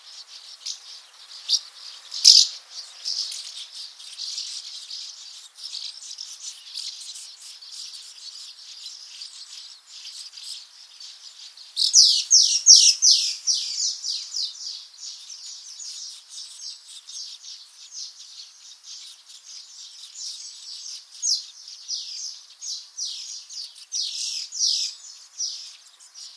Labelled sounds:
Common House Martin (Delichon urbicum)